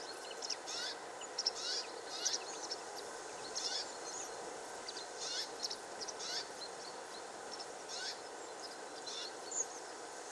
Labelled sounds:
Brambling (Fringilla montifringilla)
- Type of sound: call